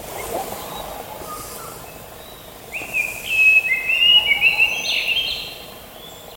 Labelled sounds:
Indian Blackbird (Turdus simillimus)
- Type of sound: song
- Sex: male
- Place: Sholur, Nilgiris, Tamil Nadu, India
- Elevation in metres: 2200
- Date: 2016-04-30 08:00
- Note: Originally shot as a video using Sony camera. Converted to .mp3 file